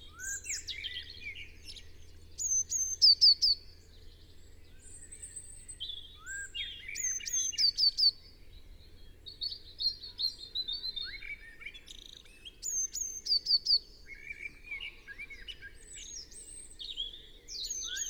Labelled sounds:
Eurasian Blue Tit (Cyanistes caeruleus)
- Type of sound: call